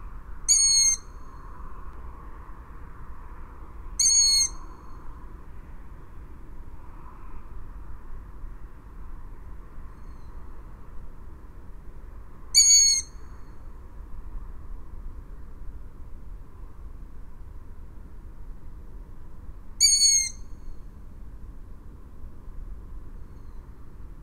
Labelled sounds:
Long-eared Owl (Asio otus)
- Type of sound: begging call